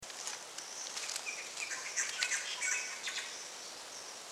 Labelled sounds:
Spangled Drongo (Dicrurus bracteatus)
- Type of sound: song
- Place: Cooloola, Gympie Regional, Queensland, Australia
- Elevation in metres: 20
- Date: 1992-12-05 07:30